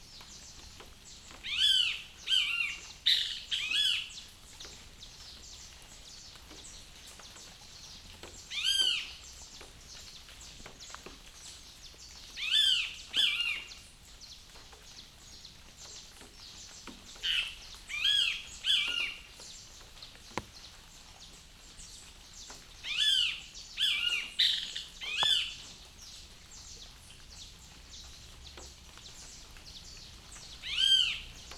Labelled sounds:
Great Kiskadee (Pitangus sulphuratus)
- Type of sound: song